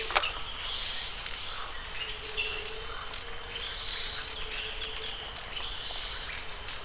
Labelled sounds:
Oaxaca Hummingbird (Eupherusa cyanophrys)